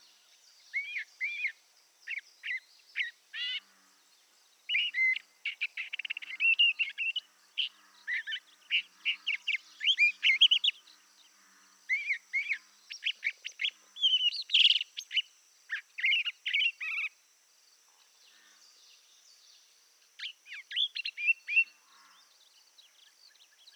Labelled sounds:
Crissal Thrasher (Toxostoma crissale)